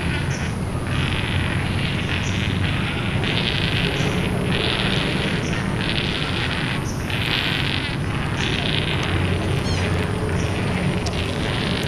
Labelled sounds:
Milky Stork (Mycteria cinerea)
- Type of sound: call